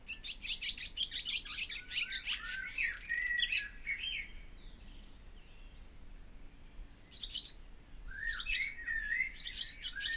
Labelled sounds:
Barn Swallow (Hirundo rustica)
- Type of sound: song